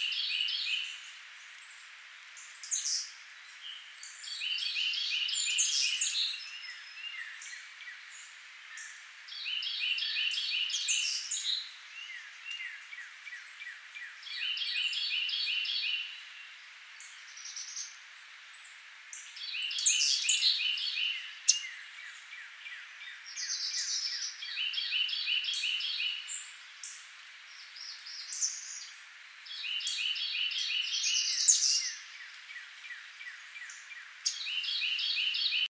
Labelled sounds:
Chestnut-sided Warbler (Setophaga pensylvanica)